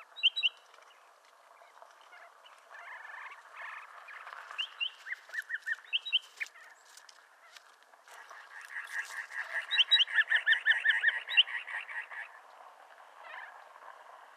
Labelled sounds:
Curve-billed Thrasher (Toxostoma curvirostre)